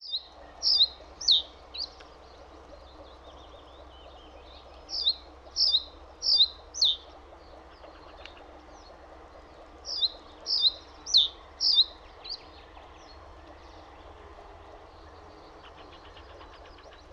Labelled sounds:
Common Reed Bunting (Emberiza schoeniclus)
- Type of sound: song
- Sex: male
- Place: Umeå Municipality, Västerbotten County, Sweden
- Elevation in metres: 80
- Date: 2022-05-20 10:00